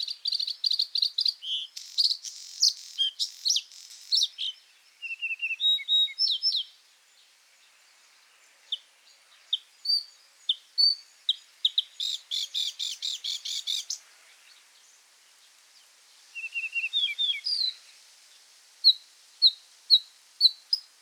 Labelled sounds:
Bluethroat (Luscinia svecica)
- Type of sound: song